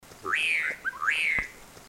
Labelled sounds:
Slate-colored Boubou (Laniarius funebris)
- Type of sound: call
- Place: Bilen Lodge, Afar Zone 3, Afar, Ethiopia
- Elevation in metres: 750
- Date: 2015-01-09 07:29